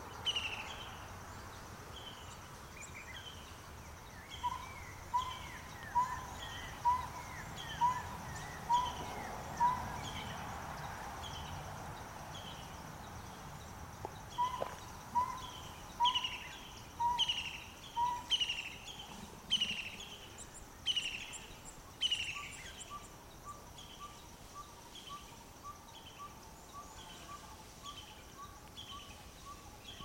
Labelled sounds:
Black-collared Barbet (Lybius torquatus)
- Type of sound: call, song
- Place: Xanadu Farm, Lusaka, Zambia
- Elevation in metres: 1300
- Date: 2014-11-13 07:00